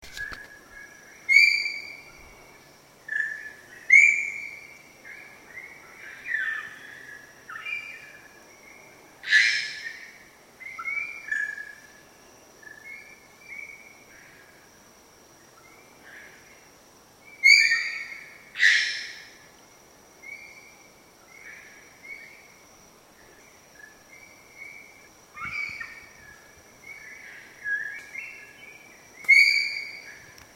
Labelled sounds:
Three-wattled Bellbird (Procnias tricarunculatus)
- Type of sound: call, song
- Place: Sierra de Agalta, Sector El Ocotal, Departamento de Olancho, Honduras
- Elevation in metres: 1400
- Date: 2018-09-15 11:00